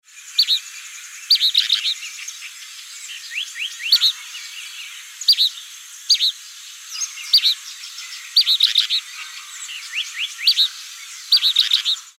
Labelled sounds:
Lesser Elaenia (Elaenia chiriquensis)
- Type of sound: call
- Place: Gamboa, Colon province, Panama
- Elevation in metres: 80
- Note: also in background: ??